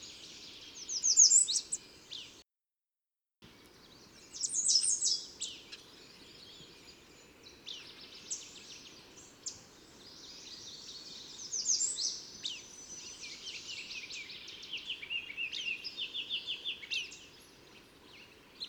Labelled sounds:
American Redstart (Setophaga ruticilla)
- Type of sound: song
- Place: John Prince Research Forest, Canada
- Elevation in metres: 750
- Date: 2022-05-31 06:30